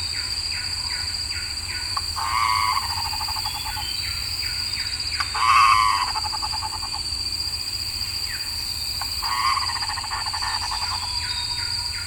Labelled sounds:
Mountain Peacock-Pheasant (Polyplectron inopinatum)
- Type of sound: call